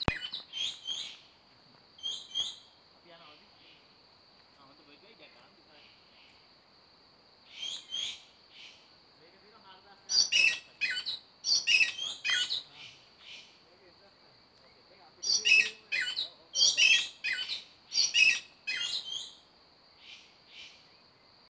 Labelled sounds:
Sri Lanka Blue Magpie (Urocissa ornata)
- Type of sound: call
- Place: Sinharaja Forest Reserve, Sri Lanka
- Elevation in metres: 650
- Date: 2016-11-24 07:39